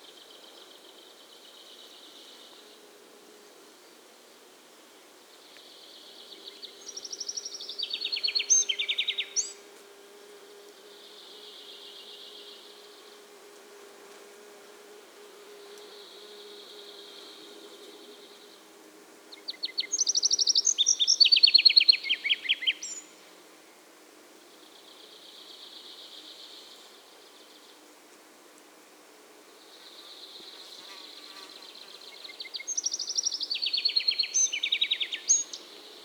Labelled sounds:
Taiga Flycatcher (Ficedula albicilla)
- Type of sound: song